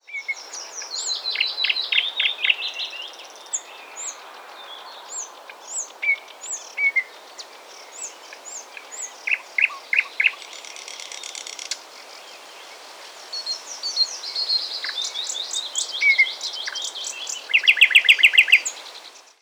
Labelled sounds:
Thrush Nightingale (Luscinia luscinia)
- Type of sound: song
- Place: Porvarinlahti, Helsinki, Uusimaa, Finland
- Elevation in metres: 0
- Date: 2021-05-24 08:35
- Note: Fast phrases